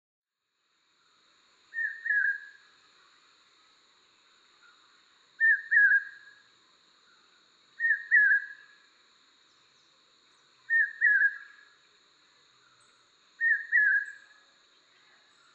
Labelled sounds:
Common Hawk-Cuckoo (Hierococcyx varius)
- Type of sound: song
- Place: Kitulgala tea plantations, Sri Lanka
- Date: 2016-03-22 10:30